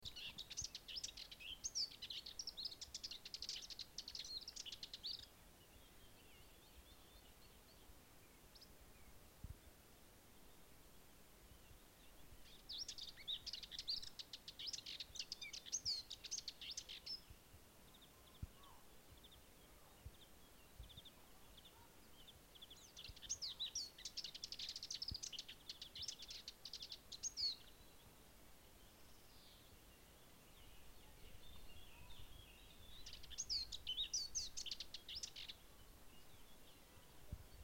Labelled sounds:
Subalpine Warbler (Sylvia cantillans)
- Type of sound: song
- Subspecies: cantillans
- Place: Salines-Bassegoda, Girona, Catalunya, Spain
- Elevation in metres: 700
- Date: 2011-06-18